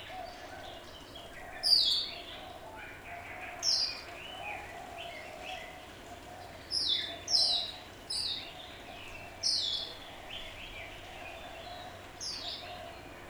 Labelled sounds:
Chestnut-flanked White-eye (Zosterops erythropleurus)
- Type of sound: call